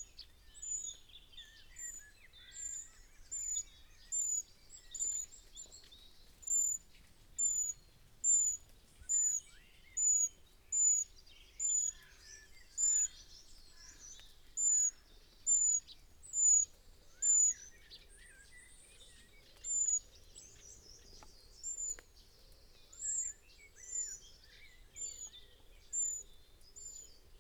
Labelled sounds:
Eurasian Treecreeper (Certhia familiaris)
- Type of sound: call